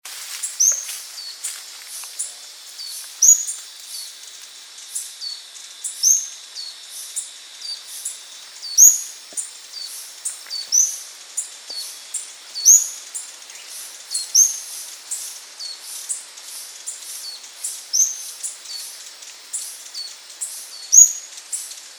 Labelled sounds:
Yellow-olive Flatbill (Tolmomyias sulphurescens)
- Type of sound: call
- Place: Boa Nova, Wet Forest, state of Bahia, Brazil
- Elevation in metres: 900
- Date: 2013-01-27 13:30